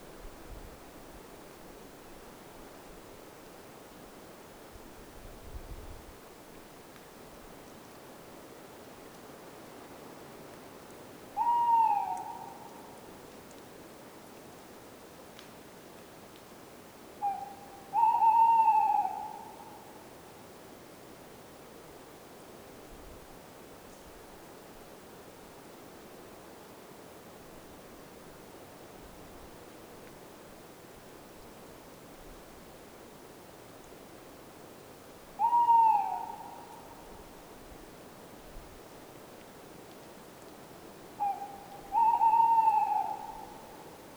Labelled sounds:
Tawny Owl (Strix aluco)
- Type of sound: song